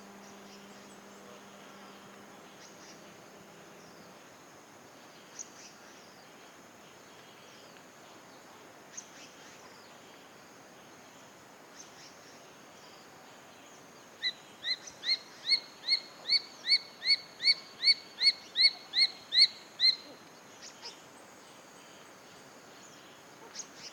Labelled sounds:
Variable Goshawk (Accipiter hiogaster)
- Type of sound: call